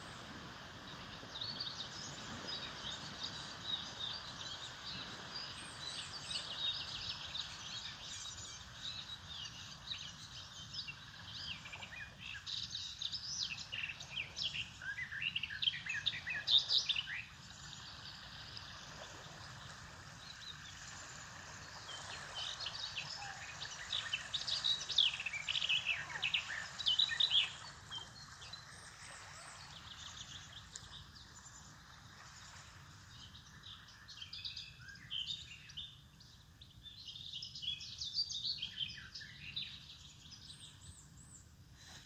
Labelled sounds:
Garden Warbler (Sylvia borin)
- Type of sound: song